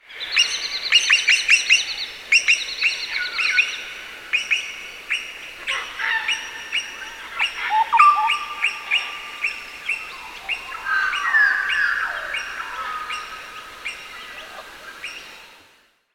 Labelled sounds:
Eastern Rosella (Platycercus eximius)
- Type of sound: call
- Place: Warrumbungle National Park, New South Wales, Australia
- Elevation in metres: 460
- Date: 2015-03-31 07:30